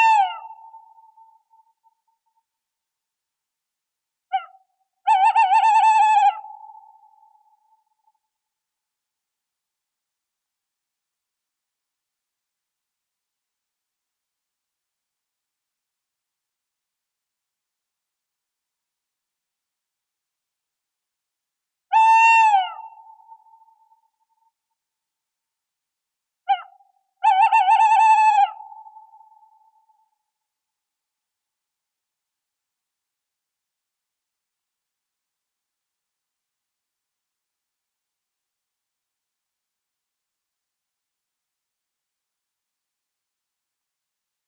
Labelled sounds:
Tawny Owl (Strix aluco)
- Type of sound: song